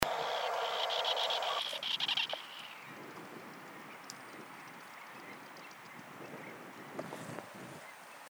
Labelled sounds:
Black Rail (Laterallus jamaicensis)
- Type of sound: call
- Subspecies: murivagans
- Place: Ventanilla Beach, Lima dept., Peru
- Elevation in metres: 0
- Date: 2013-07-18 13:00
- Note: Response to playback of 'pow' and growl calls from unseen bird in brackish bullrush/Salicornia marsh